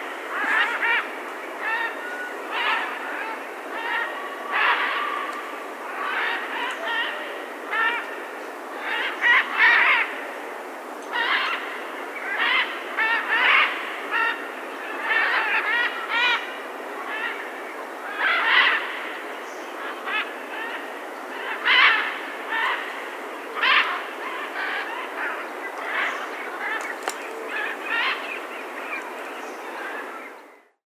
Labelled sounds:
Military Macaw (Ara militaris)
- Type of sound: call